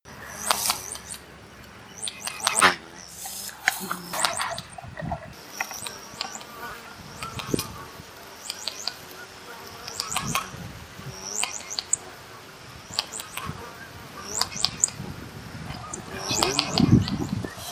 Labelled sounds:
Amethyst Woodstar (Calliphlox amethystina)
- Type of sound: song
- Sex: male
- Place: Pirenopolis. Pirineus State Park, Brazil
- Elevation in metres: 850
- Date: 2019-07-02 10:29